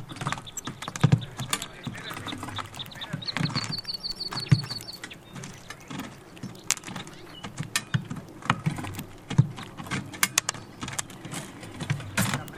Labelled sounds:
European Goldfinch (Carduelis carduelis)